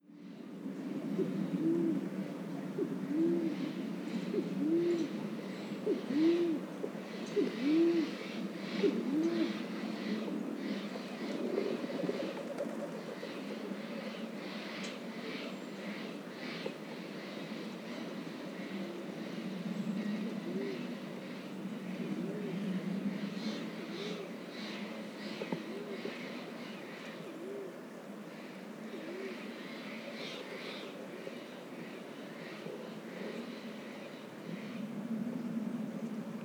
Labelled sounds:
Band-tailed Pigeon (Patagioenas fasciata)
- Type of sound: song
- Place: Atascadero, California, Cerro Alto Campground, United States
- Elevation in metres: 340
- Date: 2018-04-08 17:32